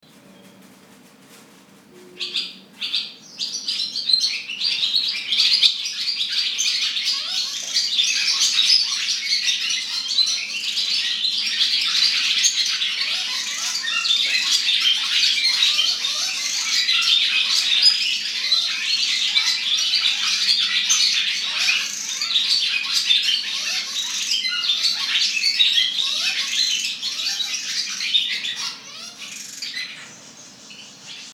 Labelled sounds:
Barn Swallow (Hirundo rustica)
- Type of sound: song
- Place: Cilgwyn, Carmarthenshire, Wales, United Kingdom
- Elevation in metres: 80
- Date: 2018-06-05 18:00